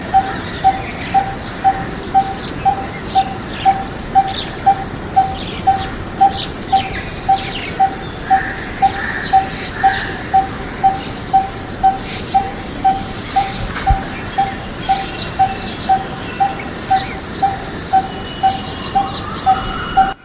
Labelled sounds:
Coppersmith Barbet (Psilopogon haemacephalus)
- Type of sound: call
- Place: Calcutta, Tollygunge, India
- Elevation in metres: 10
- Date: 2013-02-27 06:30
- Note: Bird seen on a clear sunny day. Perched on a Neem tree. Higher resolution recording available. The bird stopped calling momentarily when a common tailorbird started calling from another branch of the same tree (not recorded here)